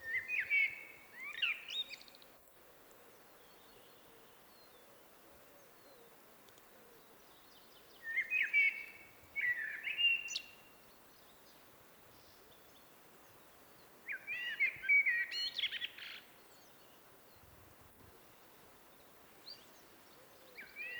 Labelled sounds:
Common Blackbird (Turdus merula)
- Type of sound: song